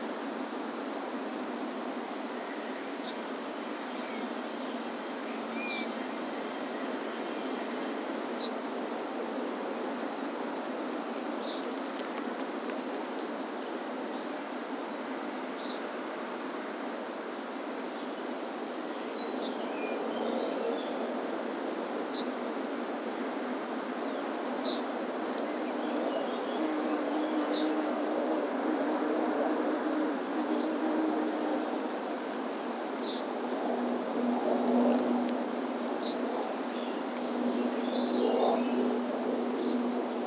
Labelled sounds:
Yellowhammer (Emberiza citrinella)